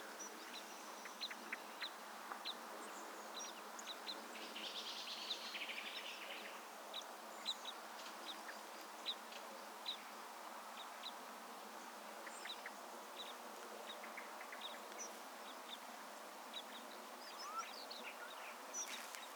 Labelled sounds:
Red Crossbill (Loxia curvirostra)
- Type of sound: flight call
- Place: Dunes of Texel National Park (near De Cocksdorp), Texel, North Holland, Netherlands
- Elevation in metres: 0
- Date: 2013-11-02 10:30
- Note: Type X